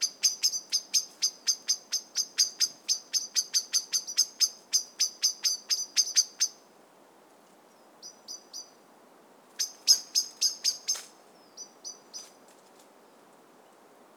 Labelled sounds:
Common Blackbird (Turdus merula)